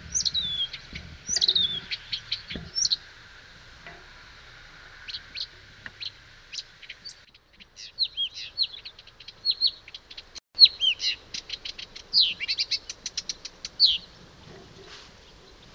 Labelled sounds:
Blyth's Reed Warbler (Acrocephalus dumetorum)
- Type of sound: song